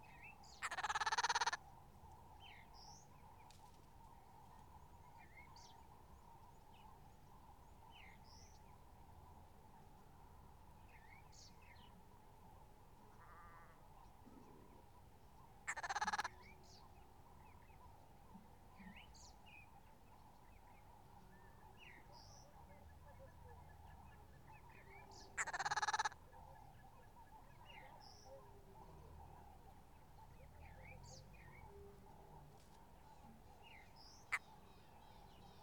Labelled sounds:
Green Wood Hoopoe (Phoeniculus purpureus)